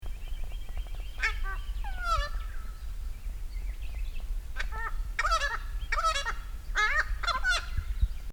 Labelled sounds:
Noisy Friarbird (Philemon corniculatus)
- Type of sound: song
- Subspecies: monachus
- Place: Mogo Creek, Yengo National Park, New South Wales, Australia
- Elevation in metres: 240